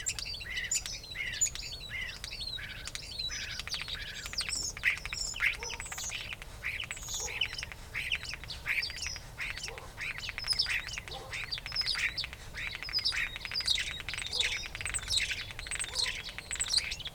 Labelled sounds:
Common Starling (Sturnus vulgaris)
- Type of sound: call